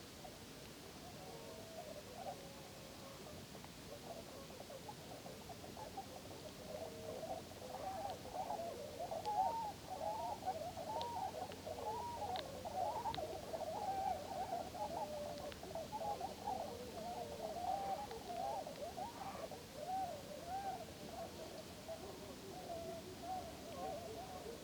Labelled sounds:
Tundra Swan (Cygnus columbianus)
- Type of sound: song